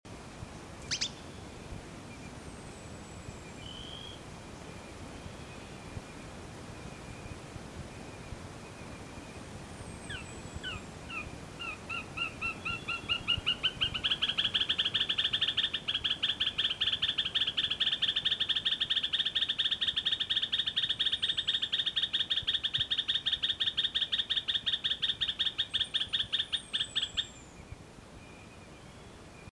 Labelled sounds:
Merida Tapaculo (Scytalopus meridanus)
- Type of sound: song, squeek and song
- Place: 10 km SE La Azulita, Merida, Venezuela
- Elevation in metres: 2300
- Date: 1985-02-18